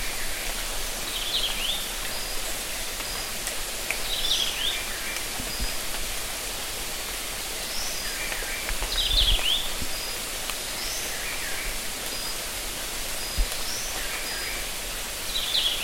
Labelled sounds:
Rufous-naped Greenlet (Pachysylvia semibrunnea)
- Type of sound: song
- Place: Sabanalarga, Antioquia, Colombia
- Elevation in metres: 1200
- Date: 2017-06-15 07:00
- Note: Many individuals foraging at canopy in forest interior in a small patch of premontane forest. Recording distance was probably 12 meters